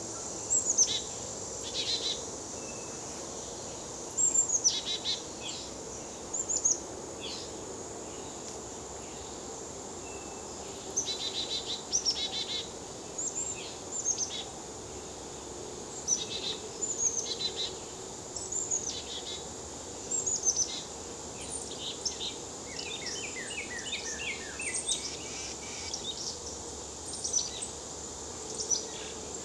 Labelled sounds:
Black-capped Chickadee (Poecile atricapillus)
- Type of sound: call
- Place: Marshall Township (near Wexford), Allegheny County, Pennsylvania, United States
- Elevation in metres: 380
- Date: 2011-08-05 08:30
- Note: Not modified. Edge of State Game Land No 203 in Wexford, but no exact location